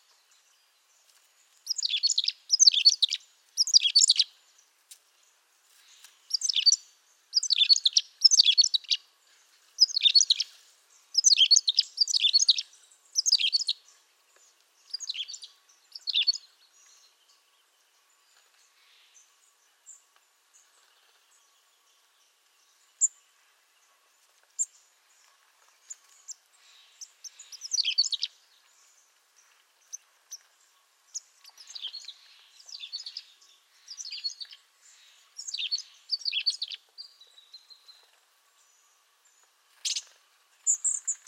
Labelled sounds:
Mexican Chickadee (Poecile sclateri)